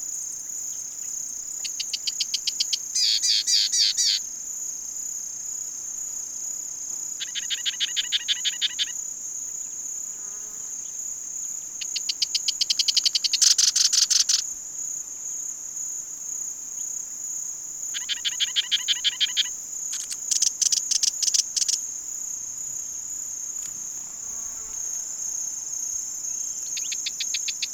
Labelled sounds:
Grass Wren (Cistothorus platensis)
- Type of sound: song